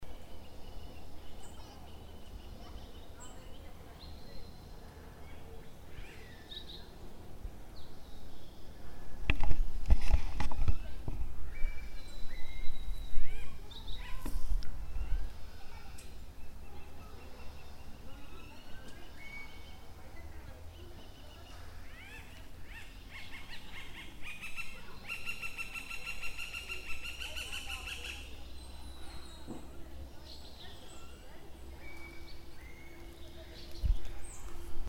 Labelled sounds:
Roadside Hawk (Rupornis magnirostris)
- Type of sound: call
- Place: The Lodge at Pico Bonito, Honduras
- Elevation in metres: 360
- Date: 2014-10-15 10:30